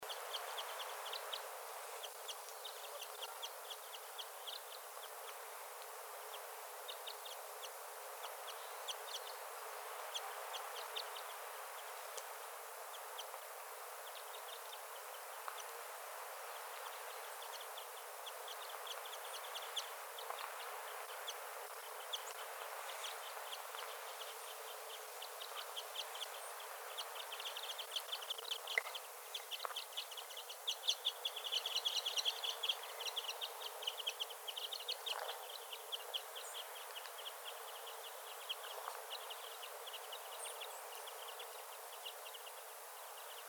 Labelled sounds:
Red Crossbill (Loxia curvirostra)
- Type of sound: call
- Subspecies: stricklandi
- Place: La Cumbre, Oaxaca, Mexico
- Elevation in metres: 2800
- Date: 2007-01-26 09:50